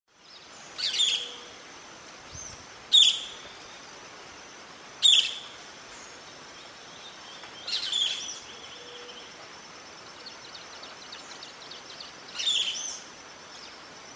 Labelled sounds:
Boat-billed Flycatcher (Megarynchus pitangua)
- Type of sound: call, song
- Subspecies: chrysogaster
- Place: Hacienda La Clementina, Los Ríos, Ecuador
- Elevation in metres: 20
- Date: 2011-06-05 08:00